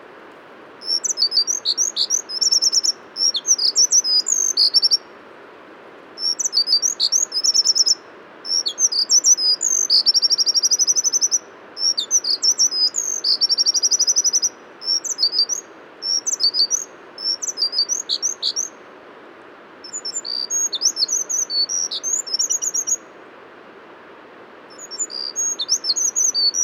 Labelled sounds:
Plumbeous Water Redstart (Phoenicurus fuliginosus)
- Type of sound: song